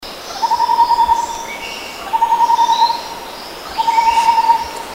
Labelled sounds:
White-browed Scimitar Babbler (Pomatorhinus schisticeps)
- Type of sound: song
- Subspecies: schisticeps
- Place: Tingtibi, Zhemgang, Bhutan
- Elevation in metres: 550
- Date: 2012-11-12 10:00